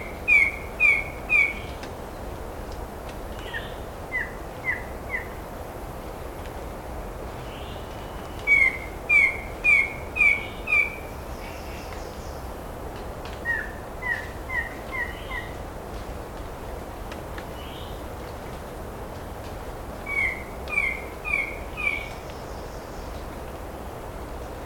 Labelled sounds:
Uniform Antshrike (Thamnophilus unicolor)